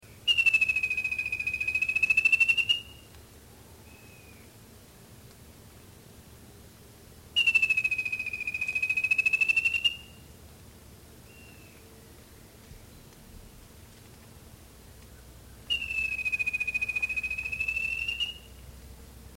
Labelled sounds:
Rufous-capped Antthrush (Formicarius colma)
- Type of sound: song
- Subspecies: ruficeps
- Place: Brazil N of Esplanada, Bahia, Brazil
- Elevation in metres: 150
- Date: 2005-10-11 6:45